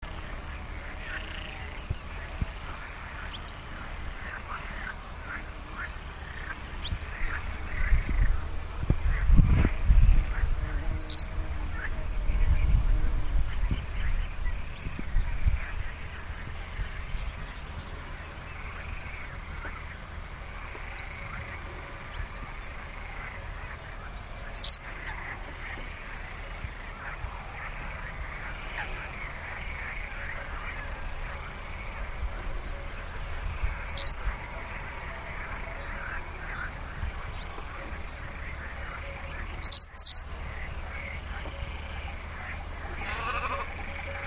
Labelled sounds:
Western Yellow Wagtail (Motacilla flava)
- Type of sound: call, song
- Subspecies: cinereocapilla
- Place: Lago Matese, Province of Caserta, Campania, Italy
- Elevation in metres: 1000
- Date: 2013-05-03 10:30